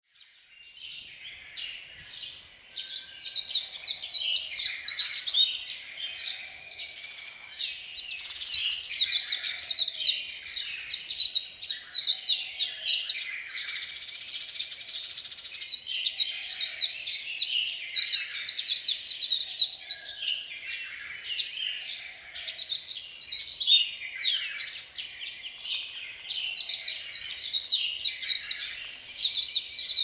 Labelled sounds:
Swinhoe's White-eye (Zosterops simplex)
- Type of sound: dawn song
- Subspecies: simplex
- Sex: male
- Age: adult
- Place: Tianlin Community, Shanghai, China
- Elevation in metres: 10
- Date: 2022-05-18 05:00
- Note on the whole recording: Mic: Rode VideoMic NTG Rec: Tascam DR-100mk3 some phrases end with an unique lower pitched upslurred note (at 00:05 00:23 00:39 00:53 01:01 01:13 01:22 01:29 01:39 01:50 01:58 02:09 02:21 02:34 02:52 03:12 03:22 03:27 03:40 04:06 04:11 04:23 04:37 04:51 05:03 05:19 05:33 05:47 05:59 06:20 06:29 06:50 07:02 07:17 07:26 07:43 07:54 08:02 08:09 08:19)